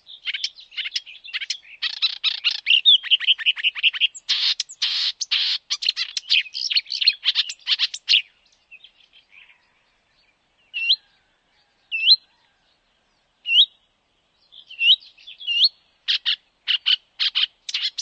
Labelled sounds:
Marsh Warbler (Acrocephalus palustris)